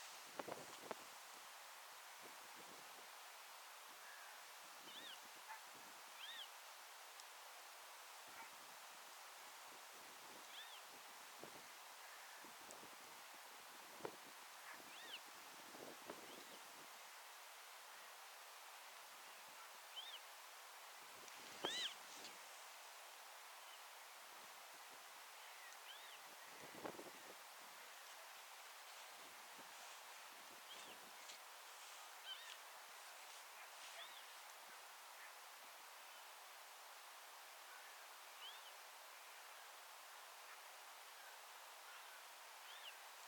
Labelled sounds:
Western Marsh Harrier (Circus aeruginosus)